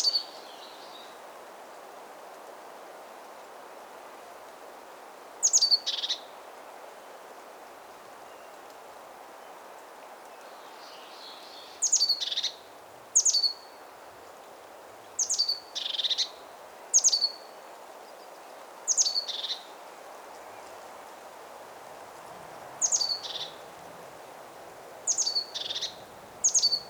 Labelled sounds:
African Blue Tit (Cyanistes teneriffae)
- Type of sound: alarm call